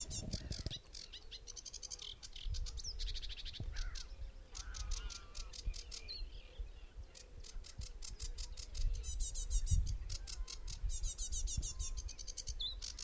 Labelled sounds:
Sedge Warbler (Acrocephalus schoenobaenus)
- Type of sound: song
- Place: South Cambridgeshire District (near Fen Drayton), Cambridgeshire, England, United Kingdom
- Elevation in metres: 10
- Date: 2018-07-10 20:00